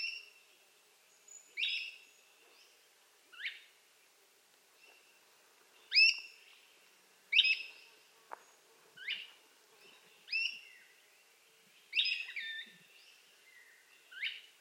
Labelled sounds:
Nutting's Flycatcher (Myiarchus nuttingi)